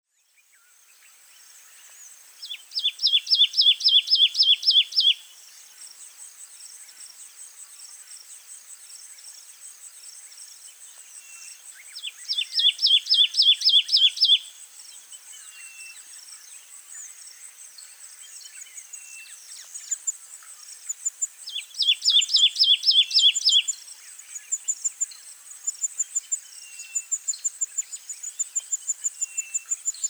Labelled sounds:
Golden-breasted Bunting (Emberiza flaviventris)
- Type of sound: song
- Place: Ntoroko, Ntoroko, Western Region, Uganda
- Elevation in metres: 650
- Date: 2015-03-06 16:48